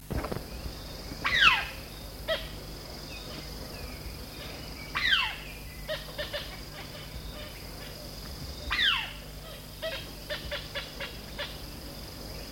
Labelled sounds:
White-bellied Woodpecker (Dryocopus javensis)
- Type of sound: call
- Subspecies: javensis
- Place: Luzon, Sierra Madre Mountains, near Mt. Hamut, inland from Tutigara, Philippines
- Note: Previously published on AVoCet as AV5072. Certainty: 100%. ID determined by: not specifically indicated; recordist normally sees birds recorded and indicates if any question. GPS: Xeno-canto. Recorded 20-24 May 1997